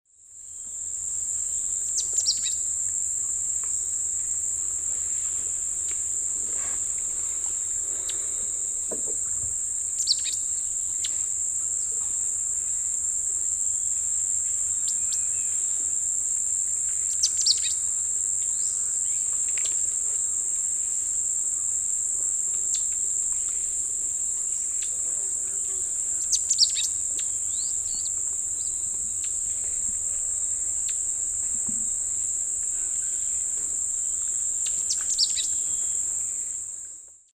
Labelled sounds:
White-lored Euphonia (Euphonia chrysopasta)
- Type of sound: call, calls
- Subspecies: chrysopasta
- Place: Orellana: Laguna Añangu ('Napo Wildlife Center'), s-bank Río Napo, Ecuador
- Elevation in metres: 240